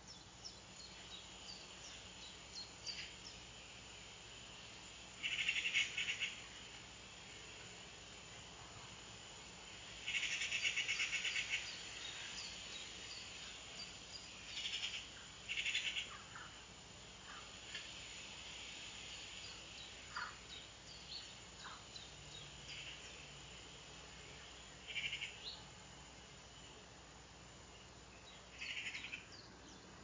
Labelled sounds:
Eurasian Magpie (Pica pica)
- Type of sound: call